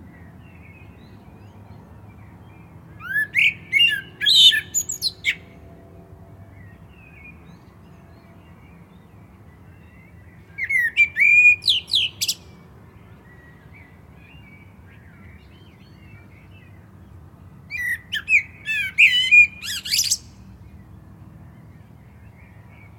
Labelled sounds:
Common Blackbird (Turdus merula)
- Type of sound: song